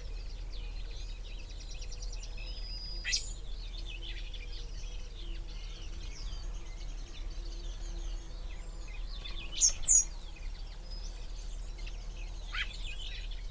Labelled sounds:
Common Blackbird (Turdus merula)